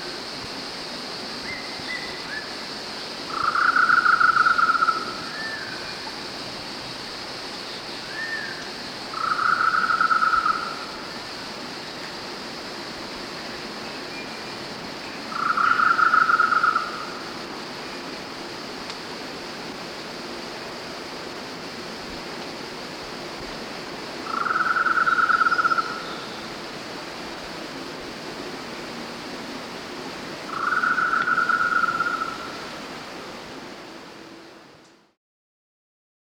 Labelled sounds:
Golden-naped Barbet (Psilopogon pulcherrimus)
- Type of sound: call